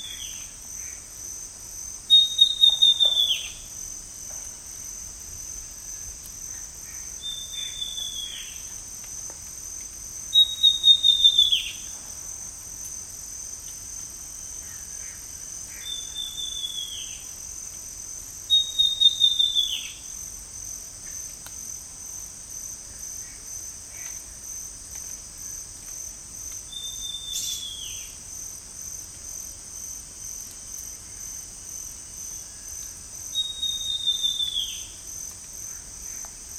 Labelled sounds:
Southern Chestnut-tailed Antbird (Sciaphylax hemimelaena)
- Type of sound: song